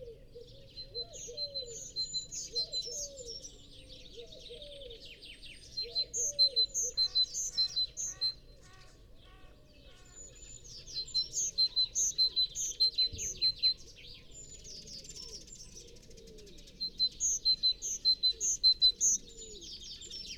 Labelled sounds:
Great Tit (Parus major)
- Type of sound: song